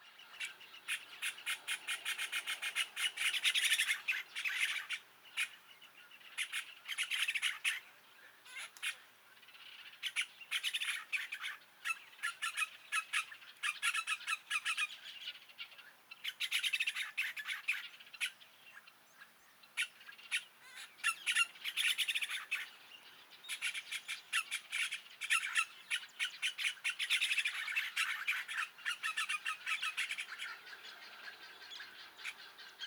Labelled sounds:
White-billed Buffalo Weaver (Bubalornis albirostris)
- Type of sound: call, song
- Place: Ndounga, Kollo, Tillabéri, Niger
- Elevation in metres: 180
- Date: 2018-06-30 08:30
- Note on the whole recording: Several birds near nests in active colony. Aslo domestic Helmeted Guineafowl in background